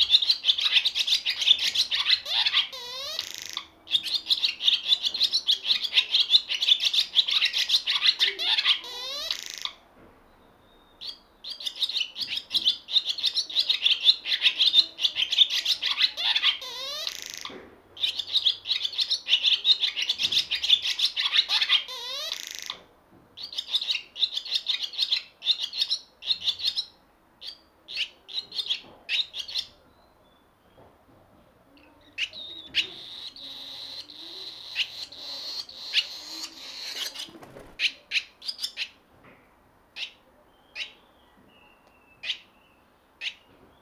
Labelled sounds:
Barn Swallow (Hirundo rustica)
- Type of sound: song